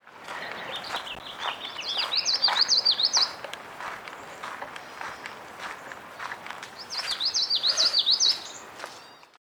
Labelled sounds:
Common Yellowthroat (Geothlypis trichas)
- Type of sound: song
- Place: Biddeford Beach (East Point Sanctuary), York County, Maine, United States
- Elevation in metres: 10
- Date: 2017-06-07 10:26
- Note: Natural vocalization, bird was in wet area bushes about 8 feet tall